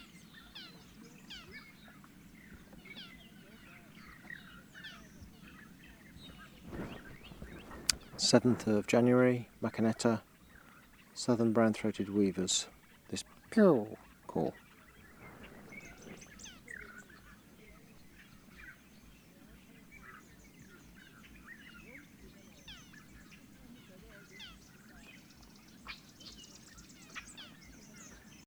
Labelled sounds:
Southern Brown-throated Weaver (Ploceus xanthopterus)
- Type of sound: call